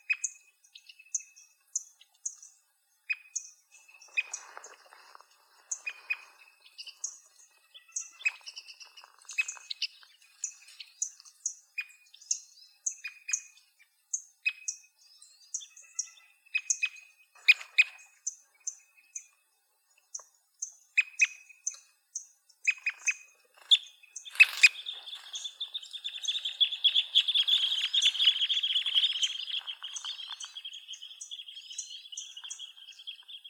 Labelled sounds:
Red Crossbill (Loxia curvirostra)